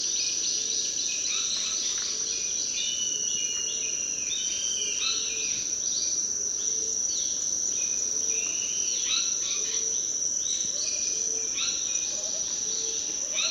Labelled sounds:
Japanese Paradise Flycatcher (Terpsiphone atrocaudata)
- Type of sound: call, song
- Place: Orchid Island, Taiwan
- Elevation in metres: 60
- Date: 2020-04-21 07:00